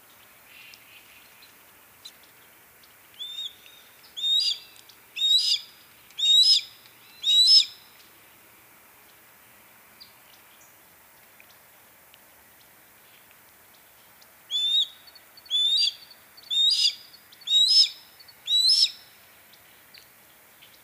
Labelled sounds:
Harris's Hawk (Parabuteo unicinctus)
- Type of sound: call